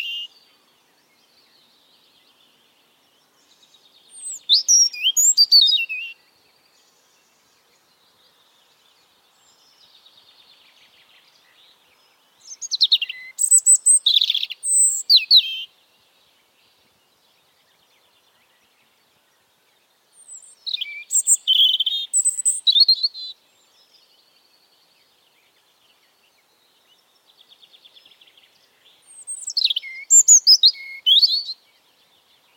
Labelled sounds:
European Robin (Erithacus rubecula)
- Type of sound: song